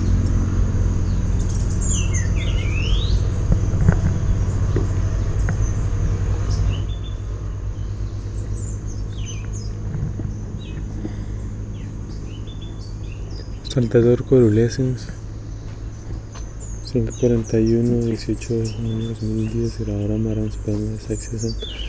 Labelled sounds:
Cinnamon-bellied Saltator (Saltator grandis)
- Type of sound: song